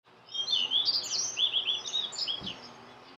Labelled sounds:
Common Redstart (Phoenicurus phoenicurus)
- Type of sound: song
- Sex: male
- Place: Golino, Locarno, Ticino, Switzerland
- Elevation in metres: 260
- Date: 2017-06-16 09:00